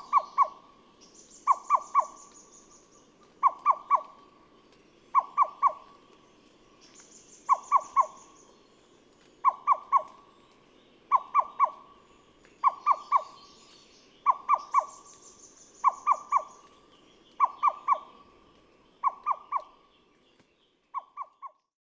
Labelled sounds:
Madagascar Cuckoo (Cuculus rochii)
- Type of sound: song